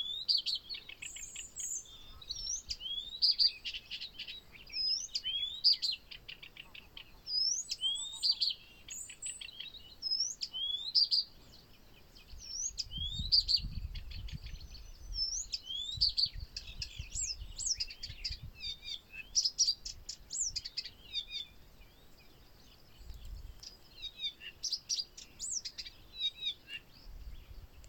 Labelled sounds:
Blyth's Reed Warbler (Acrocephalus dumetorum)